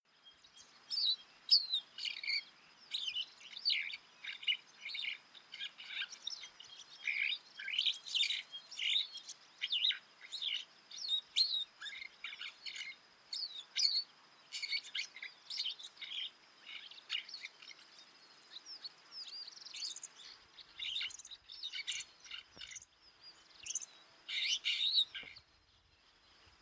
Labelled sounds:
Superb Starling (Lamprotornis superbus)
- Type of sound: call
- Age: adult
- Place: Swara Plains Conservancy, Lukenya, Machakos County, Kenya
- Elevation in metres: 1600
- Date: 2020-02-01 10:30
- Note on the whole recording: Single bird calling while perched